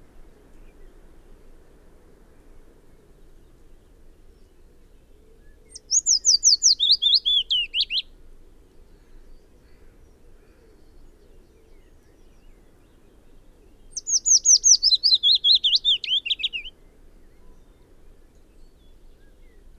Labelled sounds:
Willow Warbler (Phylloscopus trochilus)
- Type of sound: song